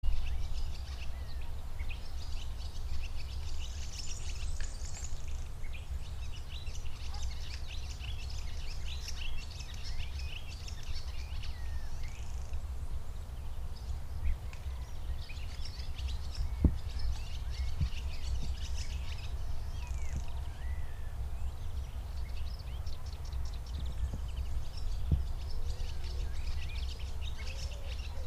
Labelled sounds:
Barn Swallow (Hirundo rustica)
- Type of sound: song
- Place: lora del río, sevilla, andalucía, Spain
- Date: 2014-04-19
- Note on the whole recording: Mediterranean mixed forest with Olea Europaea, Pinus Pinea and Quercus Spp, with bush of Cistus Spp., Mirtus comunis and another species. Bosque mediterráneo de pinos, olivos y encinas mezclado con matorral de jara, mirto y otras especies